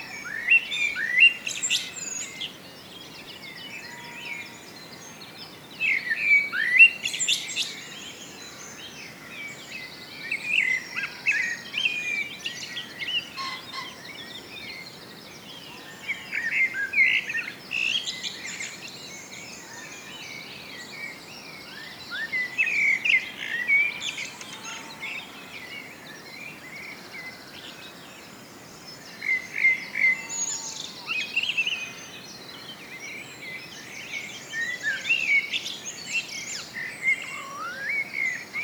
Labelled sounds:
Common Blackbird (Turdus merula)
- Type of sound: song